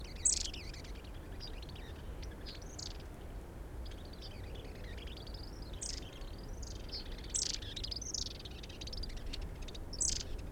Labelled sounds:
Long-tailed Tit (Aegithalos caudatus)
- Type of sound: call
- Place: Ryedale District (near West Lutton), North Yorkshire, England, United Kingdom
- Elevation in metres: 100
- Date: 2011-03-09 08:19